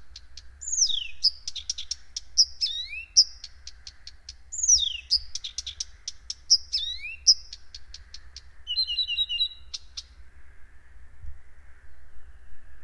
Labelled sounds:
Blyth's Reed Warbler (Acrocephalus dumetorum)